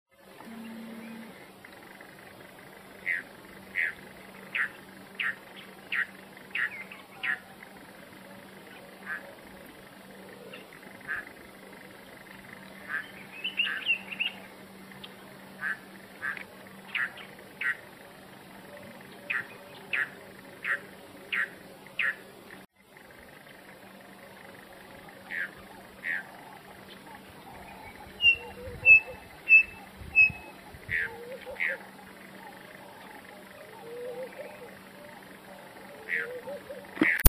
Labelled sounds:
Chinspot Batis (Batis molitor)
- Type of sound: song
- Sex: male
- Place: Mushara Bush Camp, Namibia
- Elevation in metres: 1100
- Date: 2016-06-21 08:00
- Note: A male singing from a branch